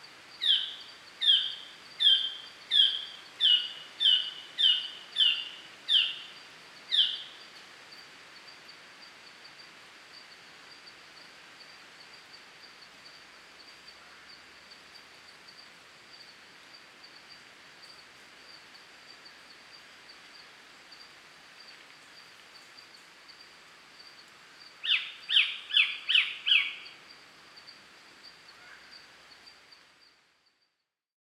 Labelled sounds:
Yellow-spotted Honeyeater (Meliphaga notata)
- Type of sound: song